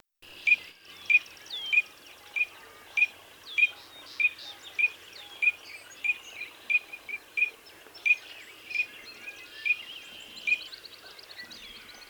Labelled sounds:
Green-winged Teal (Anas carolinensis)
- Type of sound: male peep
- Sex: male
- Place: Vernon Marsh, Waukesha County, Wisconsin, United States
- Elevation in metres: 237
- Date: 2012-03-24 08:00